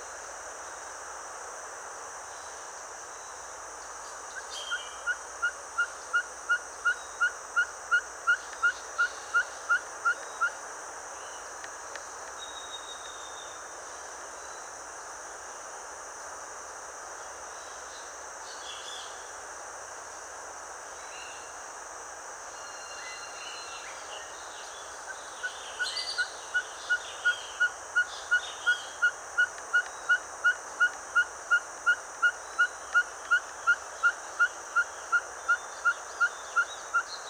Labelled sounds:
Ferruginous Pygmy Owl (Glaucidium brasilianum)
- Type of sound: song